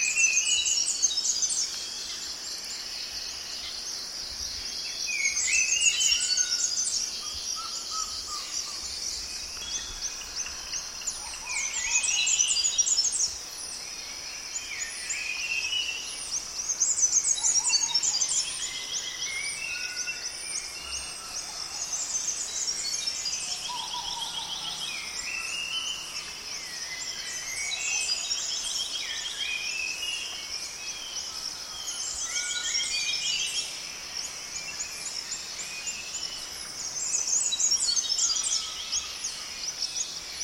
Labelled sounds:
Black-crowned White-eye (Zosterops atrifrons)
- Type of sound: song